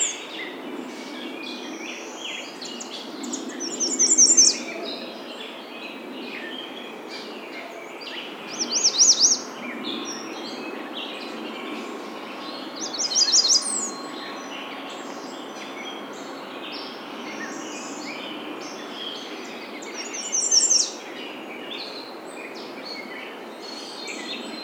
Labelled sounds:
American Redstart (Setophaga ruticilla)
- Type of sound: song